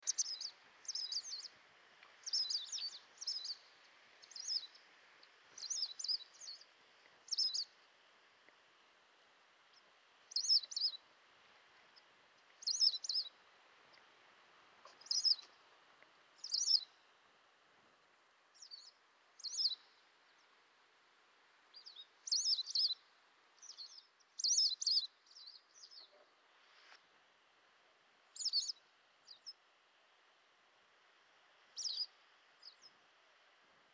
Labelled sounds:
White Wagtail (Motacilla alba)
- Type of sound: call
- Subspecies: ocularis
- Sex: male
- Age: adult
- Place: 金山边滩 (near Shanghai), Shang Hai Shi, China
- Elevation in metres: 0
- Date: 2018-10-25 08:00